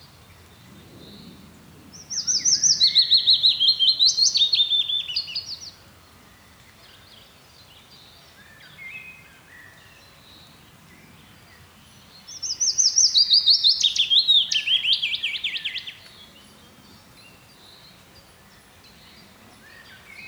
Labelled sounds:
Willow Warbler (Phylloscopus trochilus)
- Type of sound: song